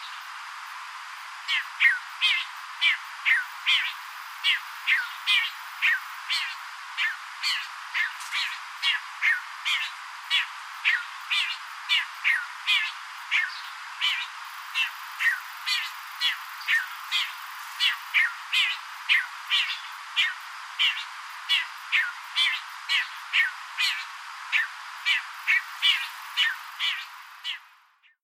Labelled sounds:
Yellow-tailed Oriole (Icterus mesomelas)
- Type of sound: call
- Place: Vilcabamba, Loja, Ecuador
- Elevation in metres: 1600
- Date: 2014-12-08 16:30